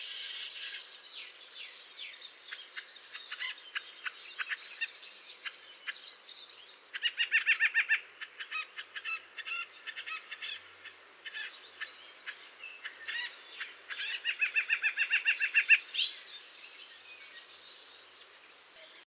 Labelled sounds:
White-breasted Nuthatch (Sitta carolinensis)